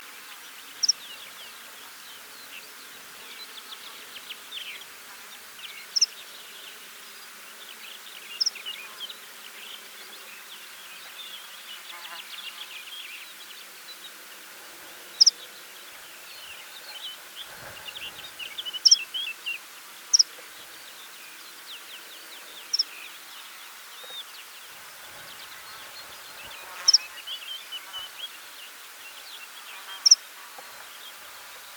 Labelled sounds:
Meadow Pipit (Anthus pratensis)
- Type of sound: alarm call
- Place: Baden-Württemberg (near Feldberg (Schwarzwald)), Freiburg, Baden-Württemberg, Germany
- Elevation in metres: 1400
- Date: 2017-06-08 10:00
- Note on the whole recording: disyllabic alarm calls given by an adult bird carrying food near the nest